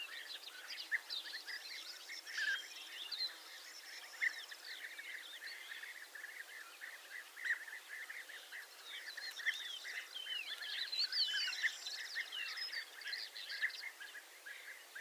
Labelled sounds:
European Bee-eater (Merops apiaster)